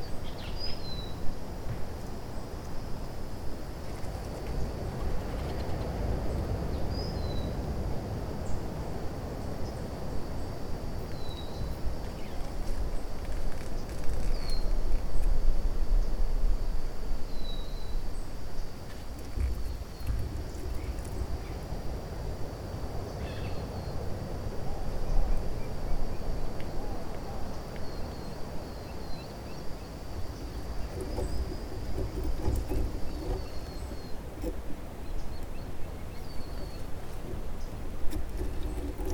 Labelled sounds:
Scrub Euphonia (Euphonia affinis)